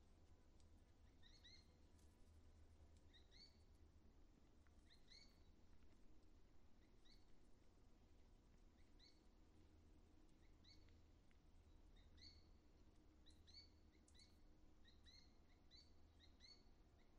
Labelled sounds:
Azara's Spinetail (Synallaxis azarae)
- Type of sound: call